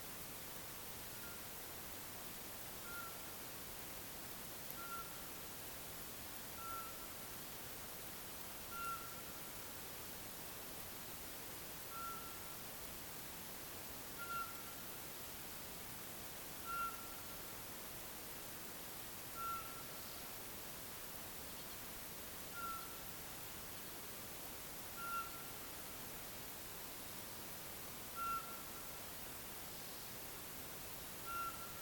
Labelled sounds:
Eurasian Pygmy Owl (Glaucidium passerinum)
- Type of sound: song
- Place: Pietisaari, Nousiainen, Southwest Finland, Finland
- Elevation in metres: 100
- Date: 2020-03-31 05:53